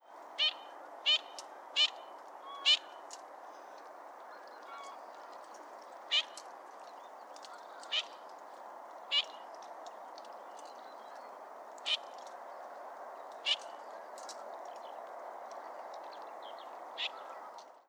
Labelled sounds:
Eurasian Teal (Anas crecca)
- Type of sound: call
- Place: Degernäs, Umeå, Västerbottens län, Sweden
- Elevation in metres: 10
- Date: 2019-09-27 08:00